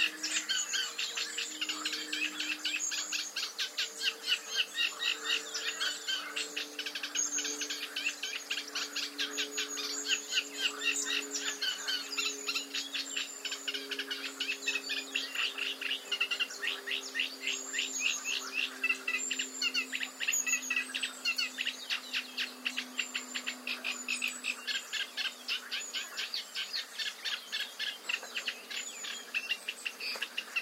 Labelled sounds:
Eurasian Reed Warbler (Acrocephalus scirpaceus)
- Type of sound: song